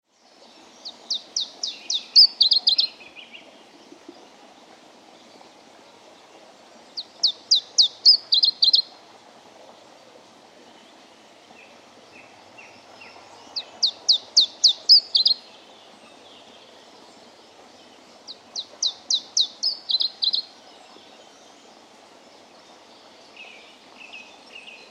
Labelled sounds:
Iberian Chiffchaff (Phylloscopus ibericus)
- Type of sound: song
- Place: Xinzo, Brión, A Coruña, Galicia, Spain
- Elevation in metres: 100
- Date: 2022-03-27 11:00